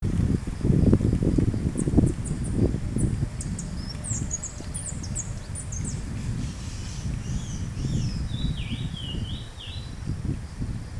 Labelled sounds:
Scarlet-collared Flowerpecker (Dicaeum retrocinctum)
- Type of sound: song
- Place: Puerto Galera, Oriental Mindoro, MIMAROPA, Philippines
- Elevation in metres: 340
- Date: 2016-10-25 07:00